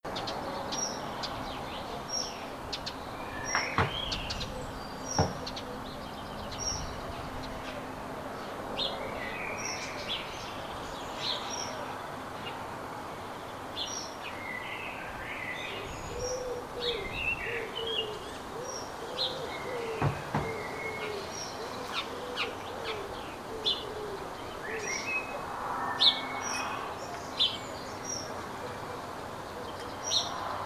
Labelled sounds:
Dunnock (Prunella modularis)
- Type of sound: call
- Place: Gedser, Danmarksgade, Denmark
- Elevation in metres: 6
- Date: 2010-06-04 07:29